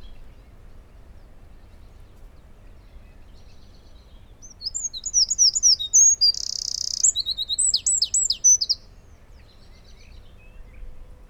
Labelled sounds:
Eurasian Wren (Troglodytes troglodytes)